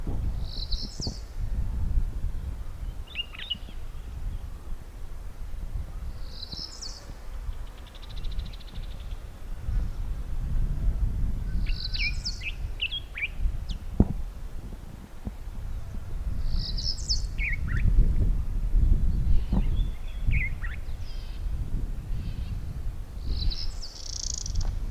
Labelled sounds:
Cinnamon-breasted Bunting (Emberiza tahapisi)
- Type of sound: call
- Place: Arundel koppie, Tierpoort rd, Bloemfontein, South Africa
- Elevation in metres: 1400
- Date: 2023-02-25 08:00